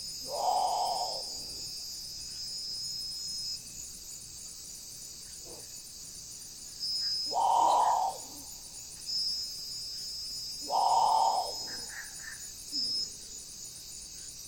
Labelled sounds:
Great Potoo (Nyctibius grandis)
- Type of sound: song